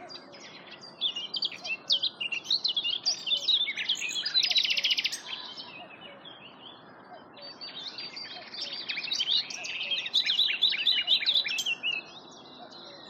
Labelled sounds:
Common Nightingale (Luscinia megarhynchos)
- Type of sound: song